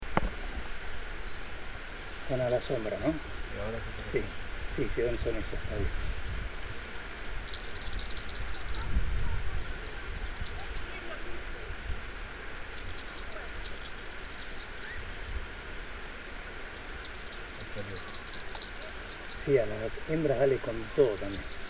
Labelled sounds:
Greater Yellow Finch (Sicalis auriventris)
- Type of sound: song
- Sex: male
- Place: Cerro La Ventana (Los Piletones), Serranía de Ventania, Pdo. Tornquist, Pcia. Bs. As., Argentina
- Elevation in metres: 600
- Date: 2016-11-04 10:00
- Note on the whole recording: Sicalis holmbergi: Ind 11 BLL 490-029. Lopez-Lanus (2017) A new species of Yellow-Finch (Thraupidae: Sicalis) from